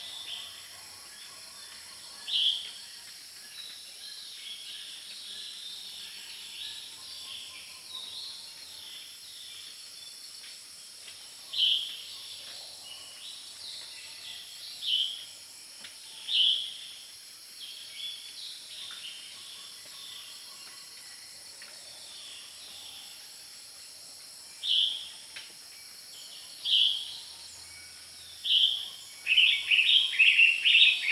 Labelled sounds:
Yellow-bellied Bulbul (Alophoixus phaeocephalus)